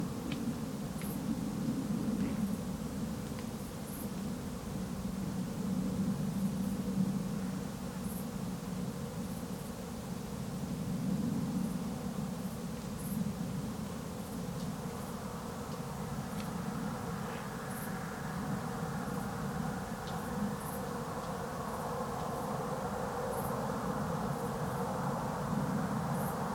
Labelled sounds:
Purple Heron (Ardea purpurea)
- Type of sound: nocturnal flight call
- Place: Rochefort, Namur, Wallonie, Belgium
- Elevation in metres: 240
- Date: 2023-08-29 04:14